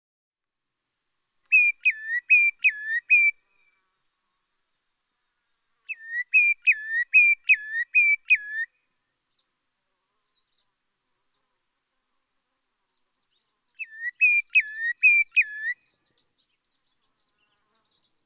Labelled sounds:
Grey Tit (Melaniparus afer)
- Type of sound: call, song
- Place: Eierkop area, R355, Western Cape, South Africa
- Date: 2017-09-18 08:30